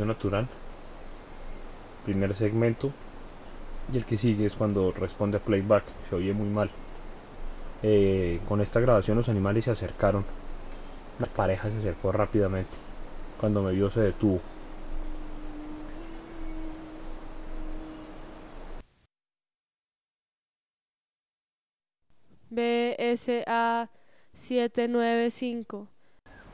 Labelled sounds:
Gorgeted Wood Quail (Odontophorus strophium)